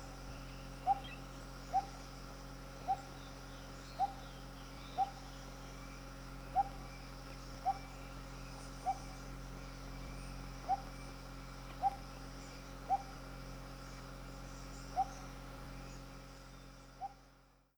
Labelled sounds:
Coppersmith Barbet (Psilopogon haemacephalus)
- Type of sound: song